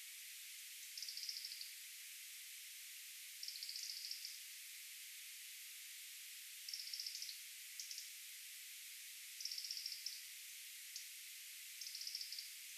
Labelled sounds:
European Robin (Erithacus rubecula)
- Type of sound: call